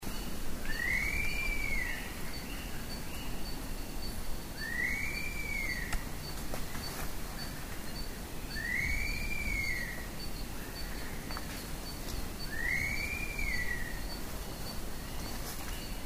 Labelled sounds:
Scaly-breasted Kingfisher (Actenoides princeps)
- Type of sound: song
- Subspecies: princeps
- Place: Gunung Ambang, Sulawesi, Indonesia
- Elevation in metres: 1300
- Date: 2011-08-17 06:00